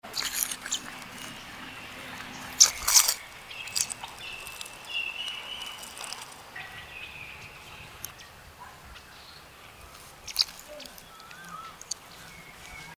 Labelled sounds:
Paddyfield Pipit (Anthus rufulus)
- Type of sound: call
- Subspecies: rufulus
- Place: Muang Sing Historical Park, Kanchanaburi, Thailand
- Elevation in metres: 50
- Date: 2012-01-26
- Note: Kept stepping on dry leaves as I was following them